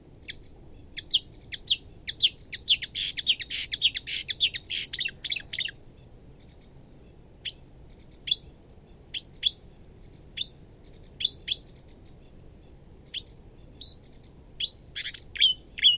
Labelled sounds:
Marsh Warbler (Acrocephalus palustris)
- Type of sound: song